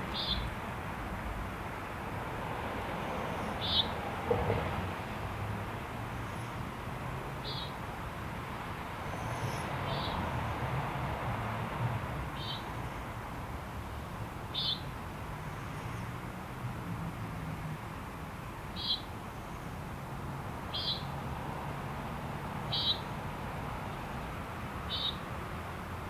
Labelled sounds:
Common Nighthawk (Chordeiles minor)
- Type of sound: call